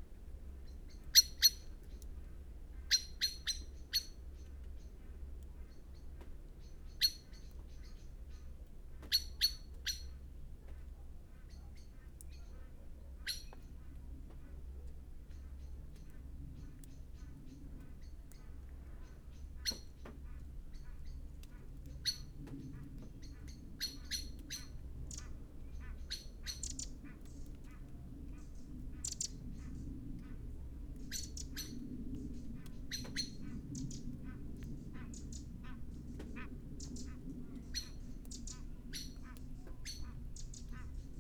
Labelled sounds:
Common Blackbird (Turdus merula)